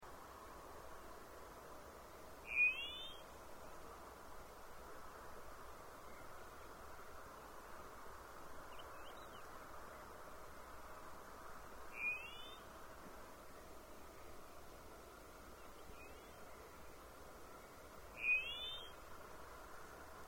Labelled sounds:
Dupont's Lark (Chersophilus duponti)
- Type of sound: call
- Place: Alfés, el Segrià, Catalunya, Spain
- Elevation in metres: 220
- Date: 2016-02-21 07:24